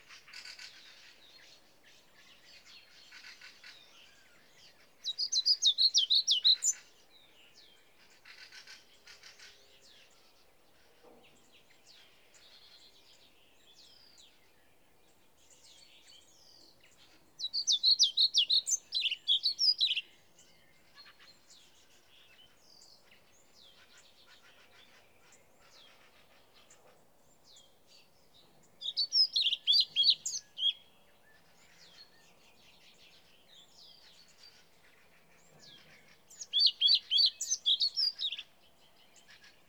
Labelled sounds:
European Pied Flycatcher (Ficedula hypoleuca)
- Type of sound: song